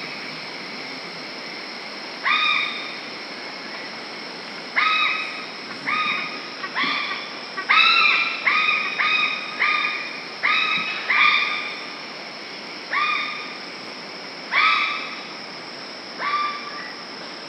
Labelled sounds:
Grey Crow (Corvus tristis)